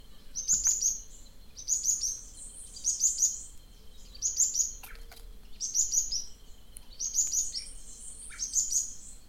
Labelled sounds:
Streaked Xenops (Xenops rutilans)
- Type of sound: song
- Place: Botucatu, São Paulo, Brazil
- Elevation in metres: 850
- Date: 2018-07-25 08:30